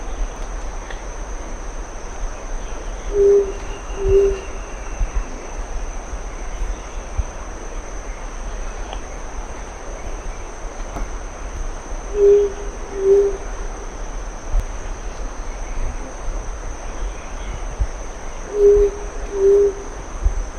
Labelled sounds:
Green-billed Coucal (Centropus chlororhynchos)
- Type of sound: call
- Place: Sinharaja, Sri Lanka
- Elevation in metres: 650
- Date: 2015-11-11 06:30